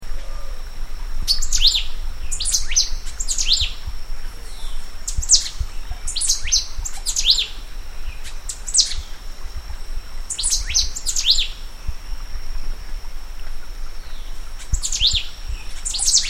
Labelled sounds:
White-lored Euphonia (Euphonia chrysopasta)
- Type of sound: song
- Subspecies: chrysopasta
- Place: Mirador de Lumbaqui, Sucumbios, Ecuador
- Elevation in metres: 800
- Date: 2012-01-18 07:54